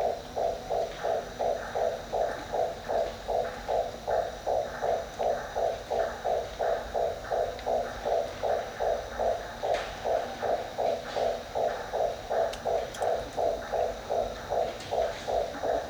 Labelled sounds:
Large-tailed Nightjar (Caprimulgus macrurus)
- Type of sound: song